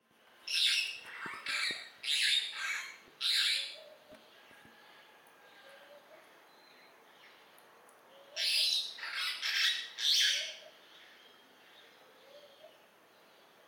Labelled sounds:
Long-tailed Glossy Starling (Lamprotornis caudatus)
- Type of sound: song
- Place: Almadies, Ngor, Dakar, Senegal
- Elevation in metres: 10
- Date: 2019-09-15 06:30